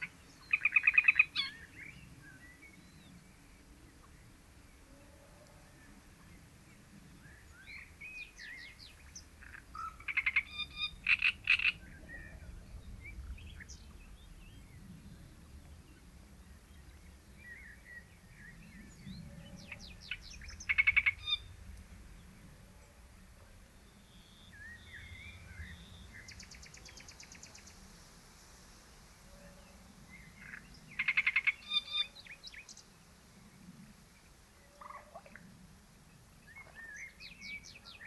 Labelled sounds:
Great Reed Warbler (Acrocephalus arundinaceus)
- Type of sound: song